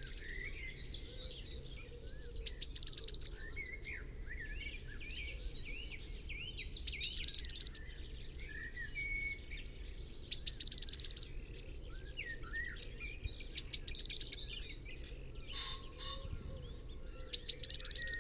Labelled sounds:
Great Tit (Parus major)
- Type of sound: call